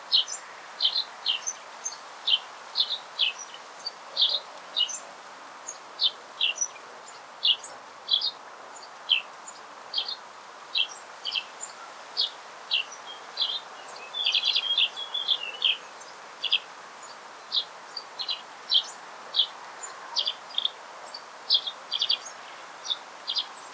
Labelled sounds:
Eurasian Tree Sparrow (Passer montanus)
- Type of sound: call
- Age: adult
- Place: Utrecht, Utrecht, Utrecht, Netherlands
- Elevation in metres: 0
- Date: 2023-05-17 14:06